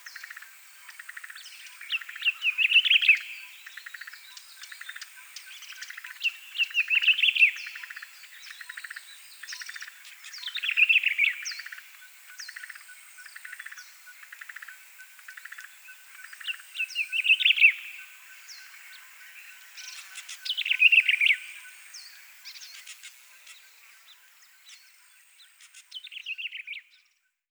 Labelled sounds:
Whistling Cisticola (Cisticola lateralis)
- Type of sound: song